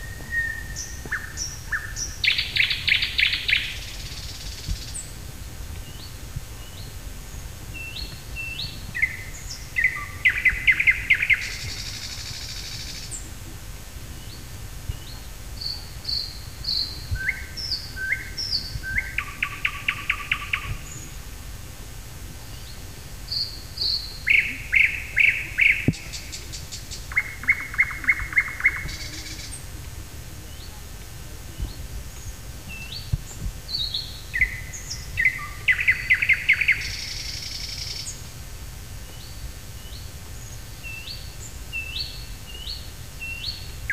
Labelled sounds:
Thrush Nightingale (Luscinia luscinia)
- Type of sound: song
- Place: Norra Uvö, Oskarshamn Municipality, Kalmar län, Sweden
- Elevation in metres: 10
- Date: 2022-05-31 23:30